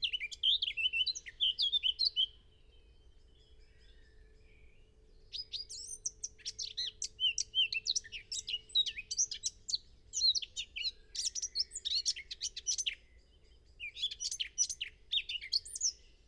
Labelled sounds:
Eurasian Blackcap (Sylvia atricapilla)
- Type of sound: song